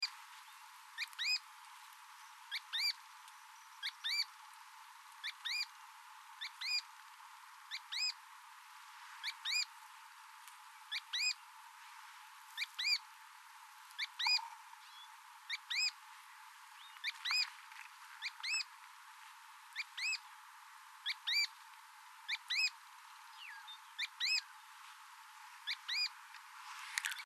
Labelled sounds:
Azara's Spinetail (Synallaxis azarae)
- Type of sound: song
- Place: Cajamarca, Cajamarca, Peru
- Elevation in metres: 2300
- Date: 2018-05-06 02:30